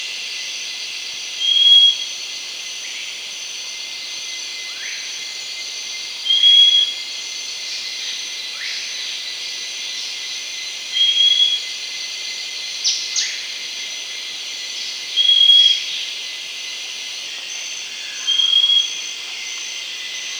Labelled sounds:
Hairy-backed Bulbul (Tricholestes criniger)
- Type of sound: call
- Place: Khao Ka Chong Water Fall (near ตำบล ช่อง), อำเภอ นาโยง, ตรัง, Thailand
- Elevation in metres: 70
- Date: 1984-06-18 09:30
- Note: Two birds, with more, silent birds nearby. In undergrowth of forest above river. Same birds as XC631081